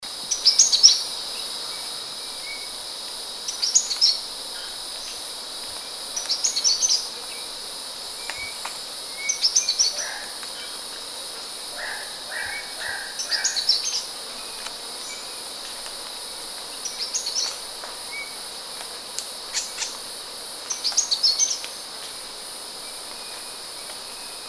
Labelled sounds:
Island Leaf Warbler (Phylloscopus poliocephalus)
- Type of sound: call
- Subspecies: becki
- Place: Chupukama Ridge Guadalcanal 1470m, Solomon Islands
- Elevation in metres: 1460
- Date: 2015-09-13 09:49